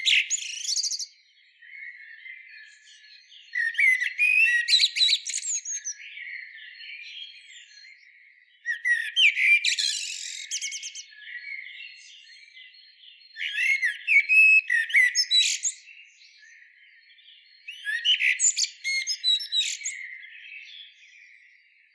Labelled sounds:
Common Blackbird (Turdus merula)
- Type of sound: song